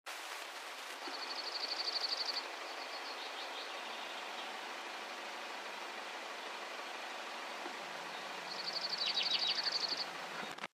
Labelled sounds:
Cirl Bunting (Emberiza cirlus)
- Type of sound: song
- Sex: male
- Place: parque natural sierra norte, sevilla, andalucía, Spain
- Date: 2015-05-01
- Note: Un macho cantando en la punta de una encina. Grabado en bosque mediterráneo con matorral en una parada que hicimos de camino